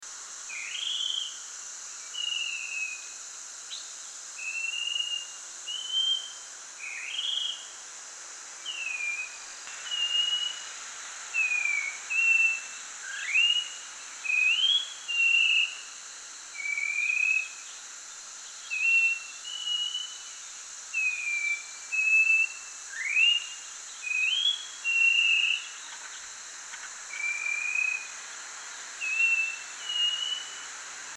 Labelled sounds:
Great Shortwing (Heinrichia calligyna)
- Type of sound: song
- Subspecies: calligyna
- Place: Sulawesi, Lore Lindu, Danau Tambing, Indonesia
- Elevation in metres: 1700
- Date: 2017-08-05 16:18